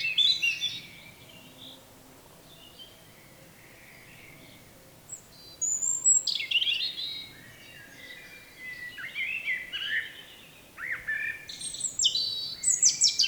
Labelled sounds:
European Robin (Erithacus rubecula)
- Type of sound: song